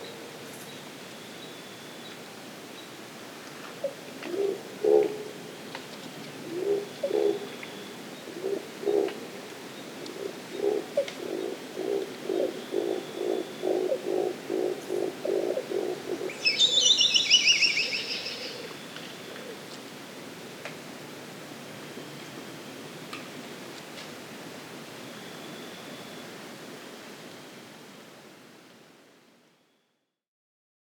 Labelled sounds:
Australian Boobook (Ninox boobook)